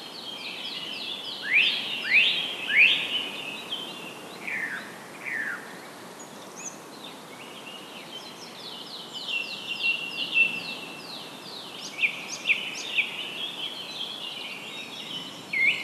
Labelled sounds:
Song Thrush (Turdus philomelos)
- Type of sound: song